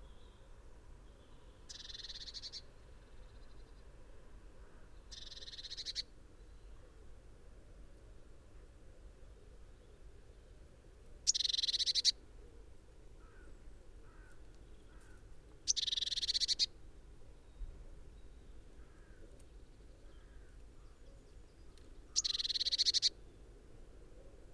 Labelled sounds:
Eurasian Blue Tit (Cyanistes caeruleus)
- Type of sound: call